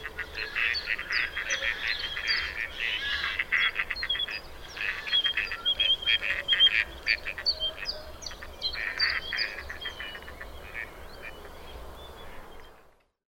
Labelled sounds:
Gadwall (Mareca strepera)
- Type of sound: flight call